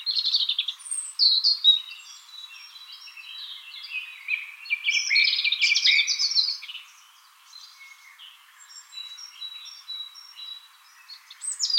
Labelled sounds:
Song Thrush (Turdus philomelos)
- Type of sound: song